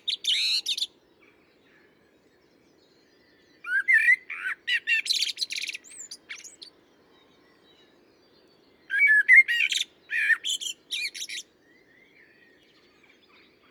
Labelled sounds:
Common Blackbird (Turdus merula)
- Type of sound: song